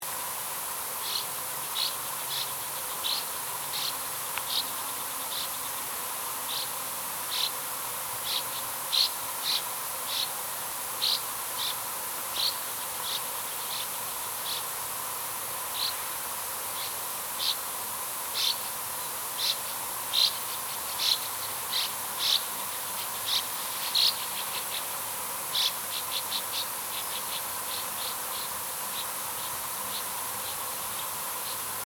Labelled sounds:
Northern Rough-winged Swallow (Stelgidopteryx serripennis)
- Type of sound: call
- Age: adult
- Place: Mittry Lake, Yuma County, Arizona, United States
- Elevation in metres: 50
- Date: 2021-04-06 06:00
- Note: About 20m away over a canal surrounded by desert